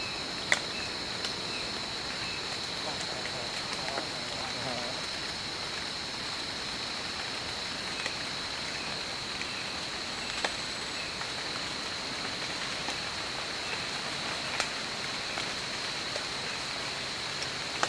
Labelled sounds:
Yellow-throated Antwren (Myrmotherula ambigua)
- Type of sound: song
- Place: PSF24, Colombia
- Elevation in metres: 220
- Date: 2019-08-15 10:35